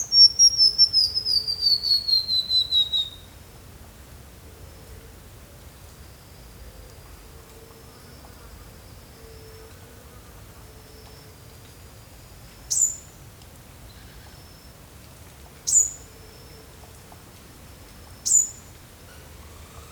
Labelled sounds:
White-rimmed Warbler (Myiothlypis leucoblephara)